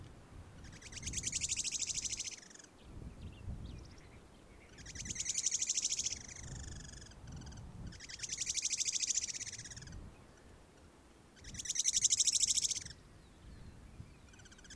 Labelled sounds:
Sharp-billed Canastero (Asthenes pyrrholeuca)
- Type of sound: song
- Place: Peninsula Valdes, Chubut, Argentina
- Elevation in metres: 30
- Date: 2017-11-07 10:30
- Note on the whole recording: Singing continuously while foraging in low bushes restlessly. Difficult to see correctly